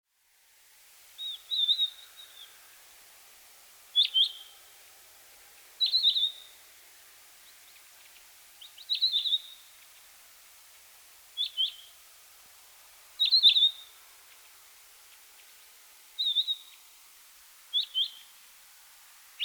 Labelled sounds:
Pine Grosbeak (Pinicola enucleator)
- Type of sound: call
- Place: Torneträsk, Kiruna Municipality, Norrbottens län, Sweden
- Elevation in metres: 360
- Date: 2020-10-05
- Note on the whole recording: First winter/female plumage